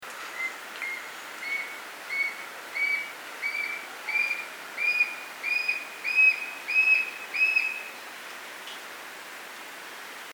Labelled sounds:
Coppery-chested Jacamar (Galbula pastazae)
- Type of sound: song
- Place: Rio Bombuscaro area, Podocarpus NP, Zamora Chinchipe, Ecuador
- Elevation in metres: 1400
- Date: 2018-04-03